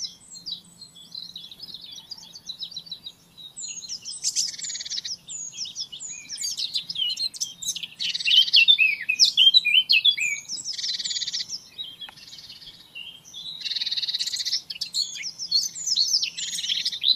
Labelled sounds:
Eurasian Blackcap (Sylvia atricapilla)
- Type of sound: song